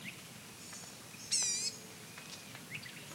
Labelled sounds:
Blue-grey Gnatcatcher (Polioptila caerulea)
- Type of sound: call
- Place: Playa de Oro Road, Colima, Mexico
- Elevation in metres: 0
- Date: 2002-03-28 08:30
- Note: ID certainty 100%. (Archiv. tape 143 side A track 34 seq. A)